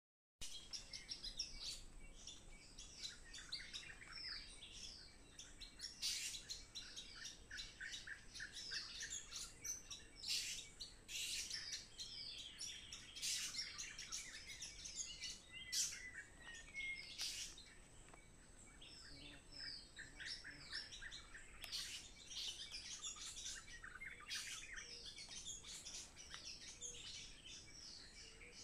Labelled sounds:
Blue-billed Malimbe (Malimbus nitens)
- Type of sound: song
- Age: adult
- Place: Robertsport, Commnwealth, Grand Cape Mount, Liberia
- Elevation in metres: 50
- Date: 2022-01-23 08:30